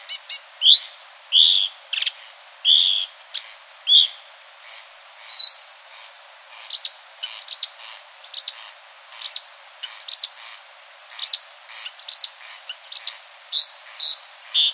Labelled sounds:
Marsh Warbler (Acrocephalus palustris)